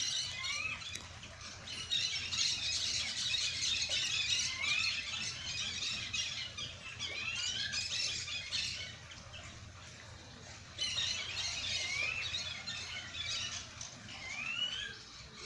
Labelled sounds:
Orange-chinned Parakeet (Brotogeris jugularis)
- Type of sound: song